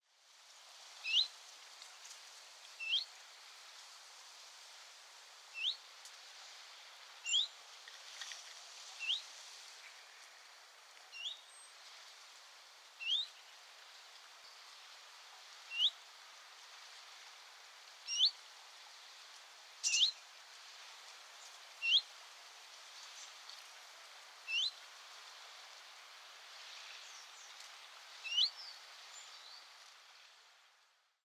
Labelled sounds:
Willow Warbler (Phylloscopus trochilus)
- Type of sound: call
- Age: juvenile
- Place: Punta dos Espiños, Carreirón, Arousa, Galicia, Spain
- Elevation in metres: 0
- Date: 2023-08-29 10:30
- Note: Passing migrant